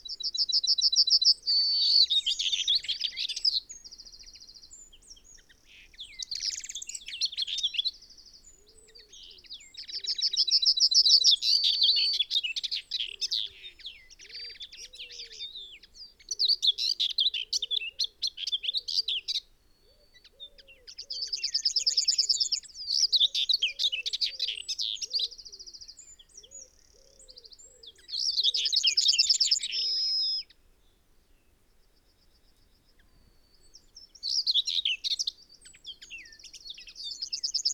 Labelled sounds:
Common Whitethroat (Curruca communis)
- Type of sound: song
- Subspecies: communis
- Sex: male
- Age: adult
- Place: Ryedale District (near West Lutton), North Yorkshire, England, United Kingdom
- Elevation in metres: 90
- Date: 2021-07-10 07:05